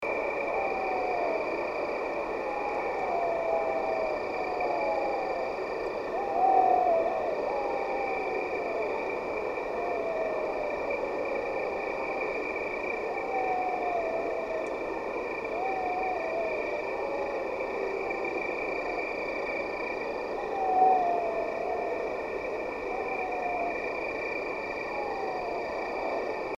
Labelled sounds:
Fea's Petrel (Pterodroma feae)
- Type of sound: song
- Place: Cachaço, Ribeira Brava, Cape Verde
- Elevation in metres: 650
- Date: 2019-03-05 19:45
- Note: Recording at quite a distance. Same colony as described in The Sound Approach "Petrels Night and Day". Very cool setting. We walked the trail toward the opposite side of the cliff where the colony should be at dusk. The petrels started calling exactly one hour after sunset